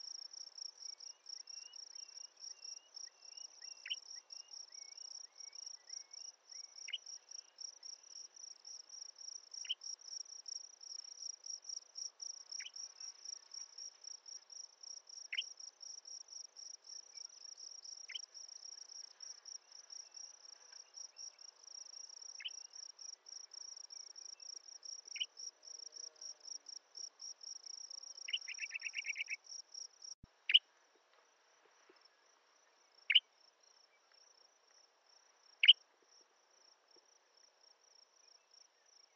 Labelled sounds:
Western Meadowlark (Sturnella neglecta)
- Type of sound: call